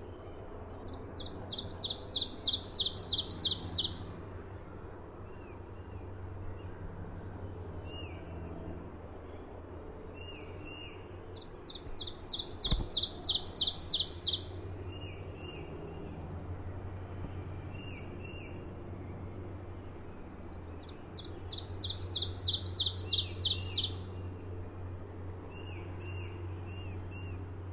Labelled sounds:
Ovenbird (Seiurus aurocapilla)
- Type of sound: song